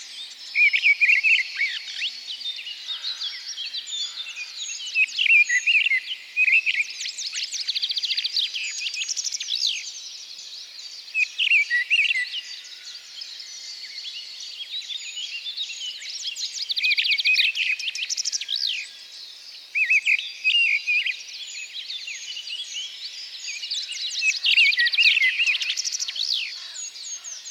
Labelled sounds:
Mistle Thrush (Turdus viscivorus)
- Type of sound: song